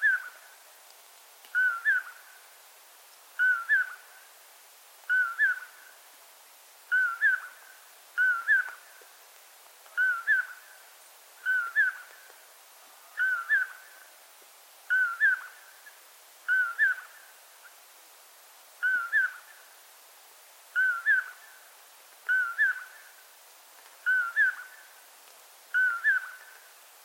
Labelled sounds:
Common Poorwill (Phalaenoptilus nuttallii)
- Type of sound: song